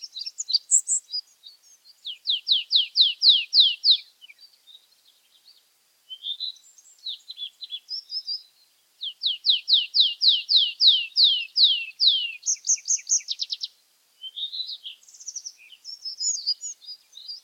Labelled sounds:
Semicollared Flycatcher (Ficedula semitorquata)
- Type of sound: song